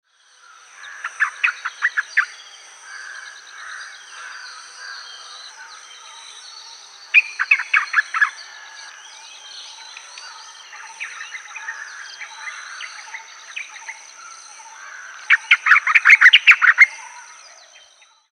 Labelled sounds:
White-browed Bulbul (Pycnonotus luteolus)
- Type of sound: song
- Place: Ratnaloka, Sri Lanka
- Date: 2002-12-26